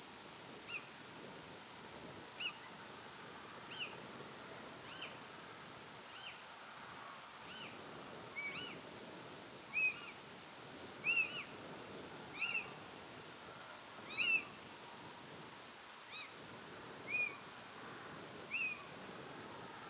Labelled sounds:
Little Owl (Athene noctua)
- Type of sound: call, song
- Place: Villepreux, Yvelines, Île-de-France, France
- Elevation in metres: 80
- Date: 2020-03-26 05:00